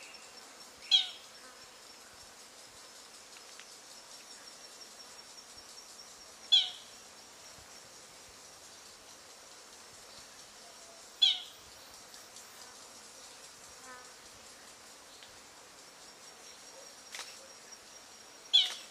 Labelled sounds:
Kinglet Manakin (Machaeropterus regulus)
- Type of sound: call